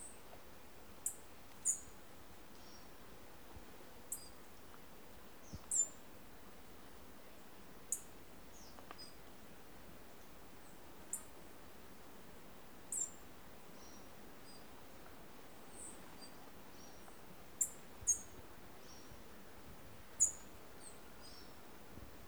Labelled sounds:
Chestnut-headed Tanager (Thlypopsis pyrrhocoma)
- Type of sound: call